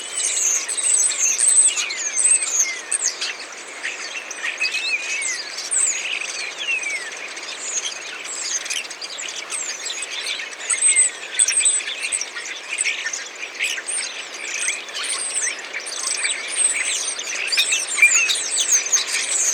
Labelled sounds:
Common Starling (Sturnus vulgaris)